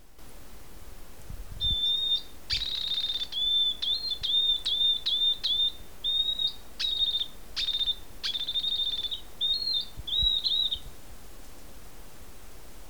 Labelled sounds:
Northern Beardless Tyrannulet (Camptostoma imberbe)
- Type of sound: call
- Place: Quintana Roo, Mexico
- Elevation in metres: 10
- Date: 2009-02-18 07:00